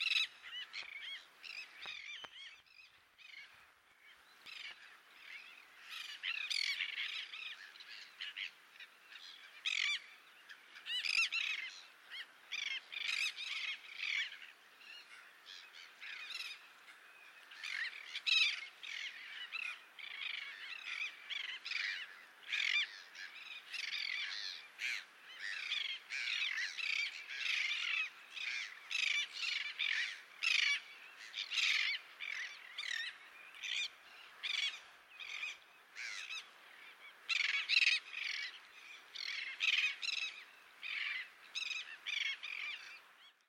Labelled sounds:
West African Crested Tern (Thalasseus albididorsalis)
- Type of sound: call